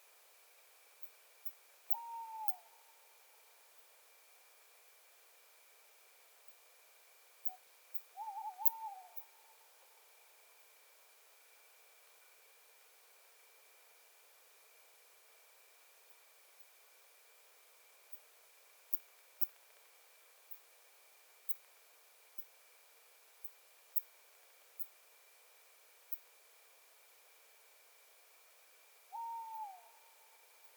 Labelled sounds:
Tawny Owl (Strix aluco)
- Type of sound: song